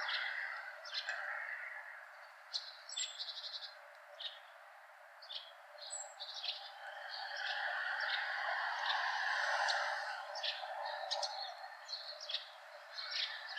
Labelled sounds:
Eurasian Tree Sparrow (Passer montanus)